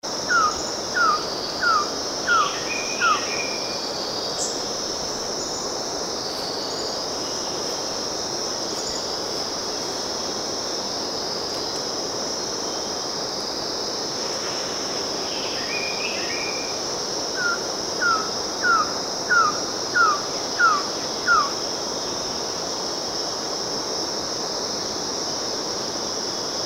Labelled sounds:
Red-headed Trogon (Harpactes erythrocephalus)
- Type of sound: song
- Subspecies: erythrocephalus
- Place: Zhemgang, Bhutan
- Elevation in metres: 1900
- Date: 2012-11-11 09:00